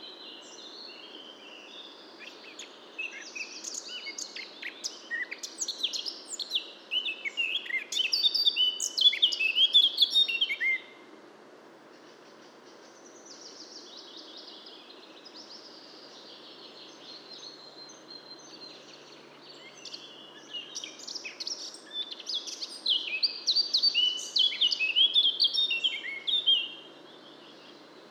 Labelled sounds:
Eurasian Blackcap (Sylvia atricapilla)
- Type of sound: song